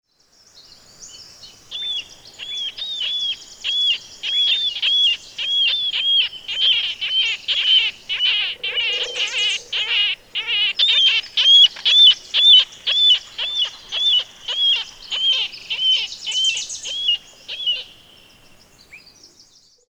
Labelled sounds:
Marbled Murrelet (Brachyramphus marmoratus)
- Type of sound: call
- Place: Redwood National and State Parks (near Orick), Humboldt County, California, United States
- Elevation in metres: 50
- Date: 2020-05-26 06:30
- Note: Calls from at least two birds flying in and around redwoods at dawn. These more nasal calls were given less often, and most often when birds neared a tree, so I suspect they indicated that a bird was approaching or leaving a nest